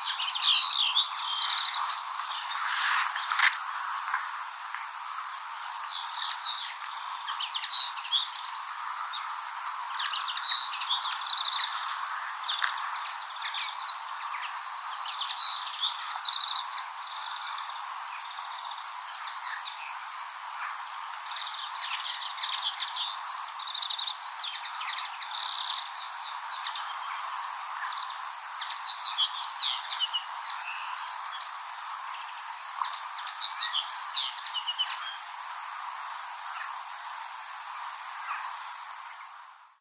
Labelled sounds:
Common Linnet (Linaria cannabina)
- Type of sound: song